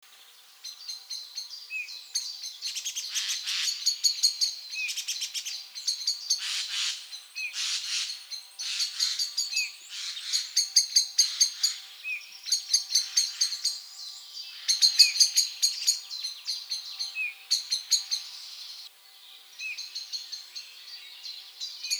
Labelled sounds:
Common Blackbird (Turdus merula)
- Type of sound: alarm call
- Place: Hagenheimer Wald near Hofstetten, Landsberg /Lech, Oberbayern, Bayern, Germany
- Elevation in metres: 700
- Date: 2010-06-05 05:59
- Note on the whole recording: early in the morning in the middle of the wood some Blackbirds suddenly started a big screaming - I couldn't watch, from which danger they were threatened. It lasted five minutes, this is a shorter cut